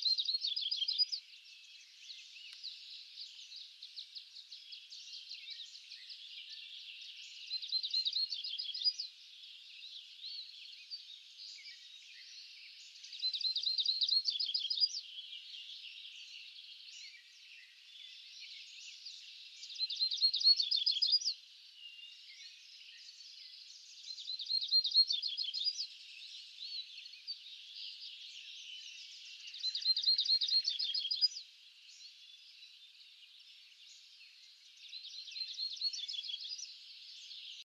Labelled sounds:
Audubon's Warbler (Setophaga auduboni)
- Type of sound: song